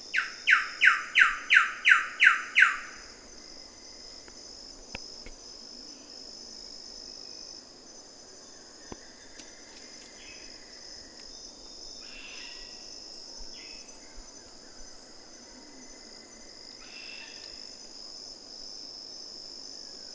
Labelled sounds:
Wilson's Bird-of-paradise (Diphyllodes respublica)
- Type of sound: song